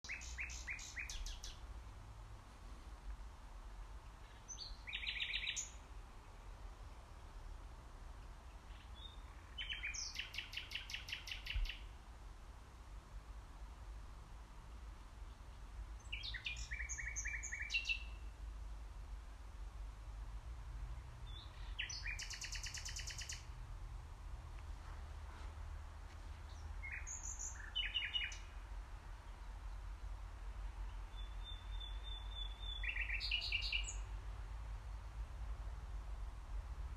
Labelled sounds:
Common Nightingale (Luscinia megarhynchos)
- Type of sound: song
- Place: Uppsala, Uppsala, Uppsala län, Sweden
- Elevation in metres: 30
- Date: 2022-06-13 22:00